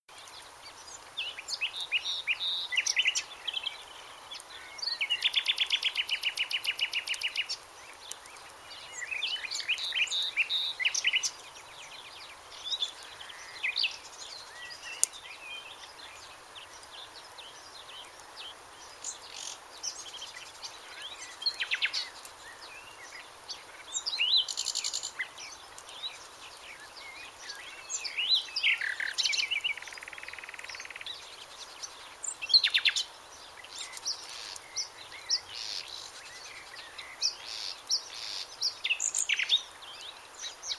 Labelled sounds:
Common Nightingale (Luscinia megarhynchos)
- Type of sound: song
- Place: La Teste-de-Buch, Gironde, Aquitaine, France
- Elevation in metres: 0